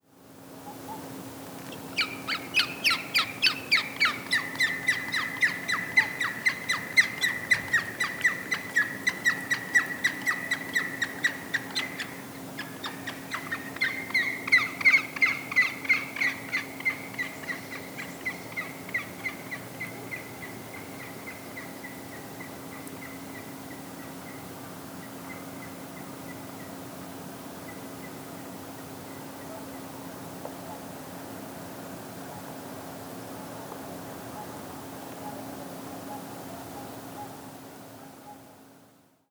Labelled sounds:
Grey-headed Woodpecker (Picus canus)
- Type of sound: song
- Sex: male
- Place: Ruotila, Kouvola, Kymenlaakso, Finland
- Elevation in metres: 40
- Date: 2019-04-06 10:10